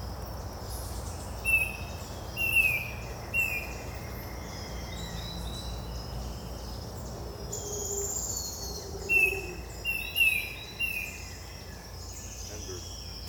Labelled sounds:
Chestnut-backed Antbird (Poliocrania exsul)
- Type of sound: song
- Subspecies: occidentalis
- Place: Puntarenas Province, Costa Rica
- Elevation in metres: 30
- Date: 2015-12-19 05:58
- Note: Two males singing from shadowy understorey in moist forest